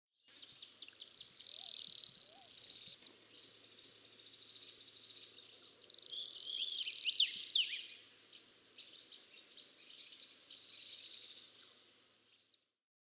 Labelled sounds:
Short-billed Canastero (Asthenes baeri)
- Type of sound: song
- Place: 20 km west of Taco Pozo, Salta, Argentina
- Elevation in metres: 20
- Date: 2013-10-21 18:00